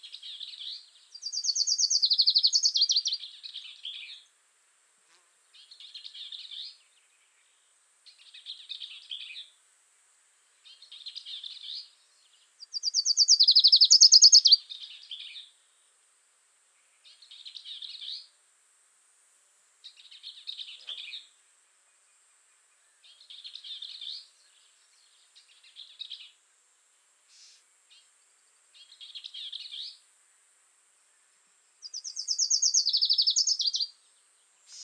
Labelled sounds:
Lucy's Warbler (Leiothlypis luciae)
- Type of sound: song